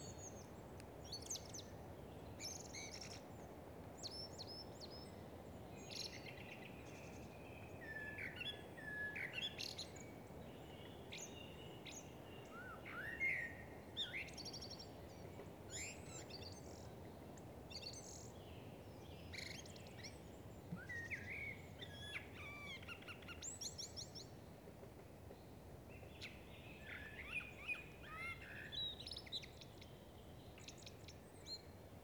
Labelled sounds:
Common Blackbird (Turdus merula)
- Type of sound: song